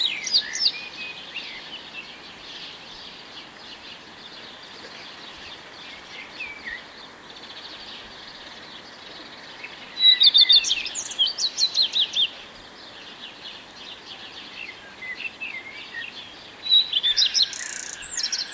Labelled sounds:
Common Redstart (Phoenicurus phoenicurus)
- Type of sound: song